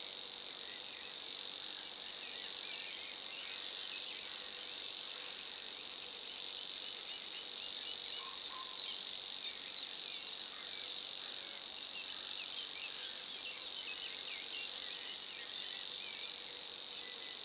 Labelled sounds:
Savi's Warbler (Locustella luscinioides)